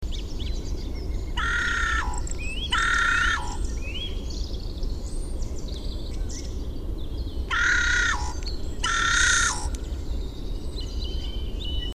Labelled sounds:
Carrion Crow (Corvus corone)
- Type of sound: call
- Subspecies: corone
- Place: F44 - LA-CHAPELLE-SUR-ERDRE, La Grimaudiere, France
- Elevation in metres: 40
- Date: 2010-03-03